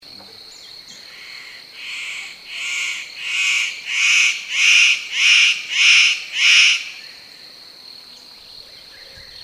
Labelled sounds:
Greater Lophorina (Lophorina superba)
- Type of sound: song
- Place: Baliem Valley, Indonesia
- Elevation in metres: 3400
- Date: 2009-07-28